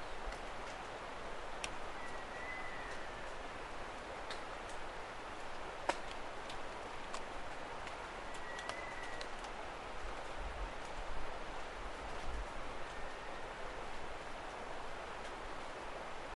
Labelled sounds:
Little Tinamou (Crypturellus soui)
- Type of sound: song